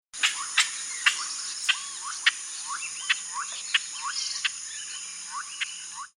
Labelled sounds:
Great-tailed Grackle (Quiscalus mexicanus)
- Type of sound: call
- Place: Esquinas lodge, Piedras Blancas NP, Puntarenas, Costa Rica
- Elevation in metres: 100
- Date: 2010-03-22 06:25
- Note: (Background: White-throated Crake, Striped Cuckoo, House Wren)